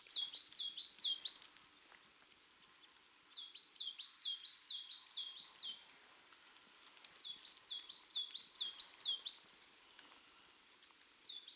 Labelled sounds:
Coal Tit (Periparus ater)
- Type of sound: song